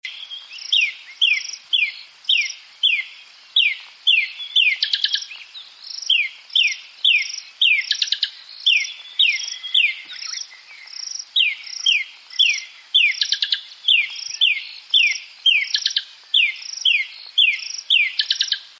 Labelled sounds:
Rattling Cisticola (Cisticola chiniana)
- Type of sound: song
- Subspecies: campestris
- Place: Mkuze Game Reserve, South Africa
- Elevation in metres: 200
- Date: 2010-01-04 8:00